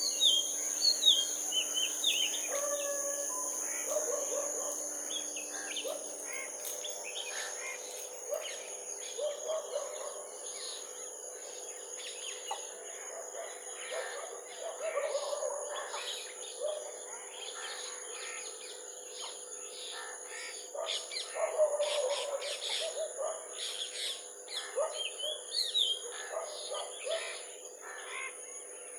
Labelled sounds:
Black Drongo (Dicrurus macrocercus)